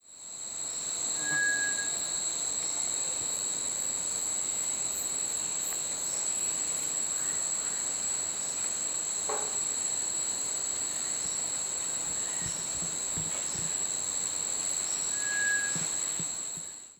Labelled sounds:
Cinereous Tinamou (Crypturellus cinereus)
- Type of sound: song
- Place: Pastaza, Ecuador
- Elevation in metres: 750
- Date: 2013-11-01 13:00
- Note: High-pass filter (500Hz, 6dB); low-pass filter (6000Hz, 6dB)